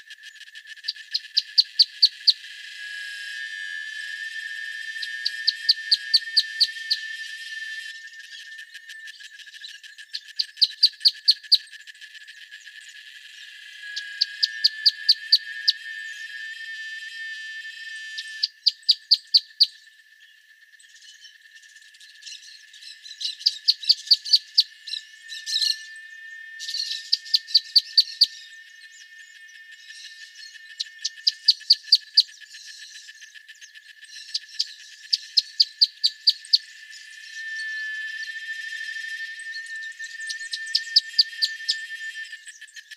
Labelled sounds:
Bolivian Earthcreeper (Tarphonomus harterti)